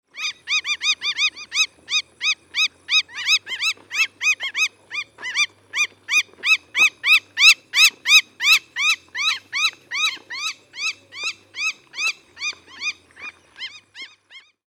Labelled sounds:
African Wattled Lapwing (Vanellus senegallus)
- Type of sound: alarm call
- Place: Brenu beach road, Ghana
- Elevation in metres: 10
- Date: 2017-11-09 16:46